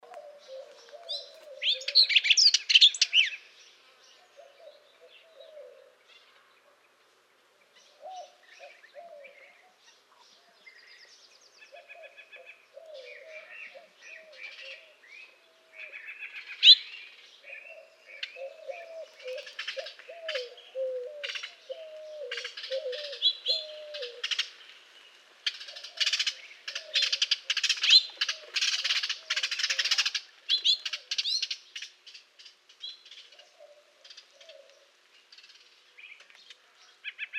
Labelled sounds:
Hooded Oriole (Icterus cucullatus)
- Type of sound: song
- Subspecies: nelsoni
- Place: Portal, Arizona, United States
- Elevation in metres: 1400
- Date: 2015-05-26 08:17
- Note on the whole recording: one year old male singing loud, snappy song; loud rattle series after 0:15 was that bird chasing a female; an adult male was present but contributed nothing more than perhaps a few calls